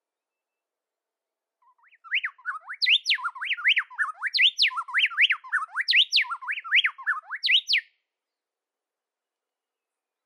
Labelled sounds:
Plain-tailed Wren (Pheugopedius euophrys)
- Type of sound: duet
- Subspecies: euophrys
- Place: Calacali (near Quito), Distrito Metropolitano de Quito, Pichincha, Ecuador
- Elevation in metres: 3000
- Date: 2016-01-26 08:00